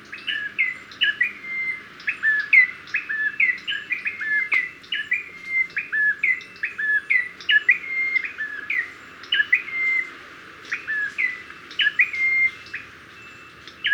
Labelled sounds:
Rufous-tailed Tailorbird (Orthotomus sericeus)
- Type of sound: song